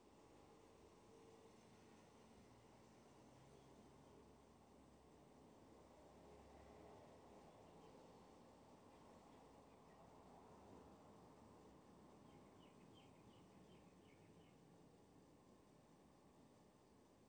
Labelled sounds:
Common Myna (Acridotheres tristis)
- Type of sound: song